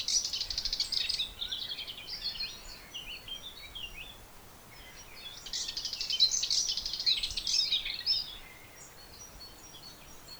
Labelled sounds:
Eastern Subalpine Warbler (Curruca cantillans)
- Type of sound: song